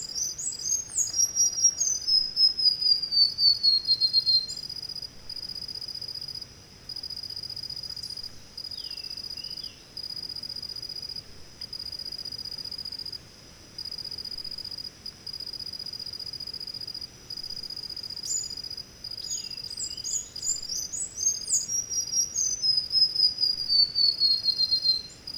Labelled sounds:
White-rimmed Warbler (Myiothlypis leucoblephara)
- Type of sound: song